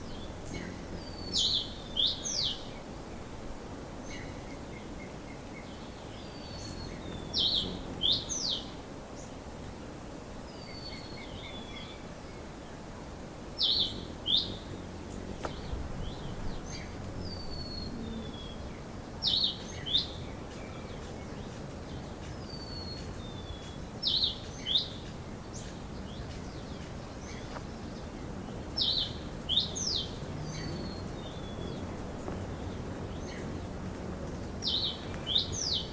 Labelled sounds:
Slaty Brushfinch (Atlapetes schistaceus)